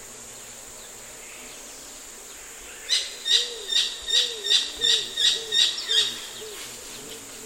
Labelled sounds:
Collared Kingfisher (Todiramphus chloris)
- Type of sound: call
- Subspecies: chloris
- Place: Tanahjampea island, Indonesia
- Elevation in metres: 90
- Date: 2014-10-07 07:30